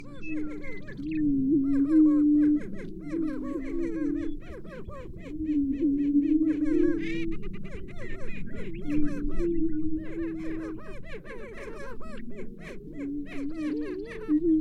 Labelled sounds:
Greater Prairie Chicken (Tympanuchus cupido)
- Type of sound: display
- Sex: male
- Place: Bledsoe Ranch (PRIVATE), Wray, Yuma County, Colorado, United States
- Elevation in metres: 1100
- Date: 2019-04-12 14:30